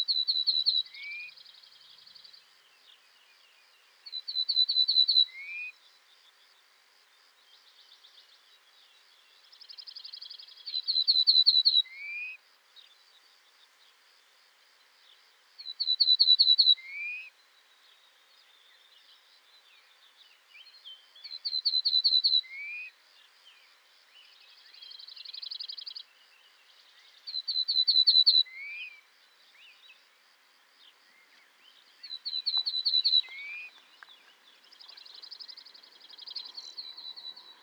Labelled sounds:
Ortolan Bunting (Emberiza hortulana)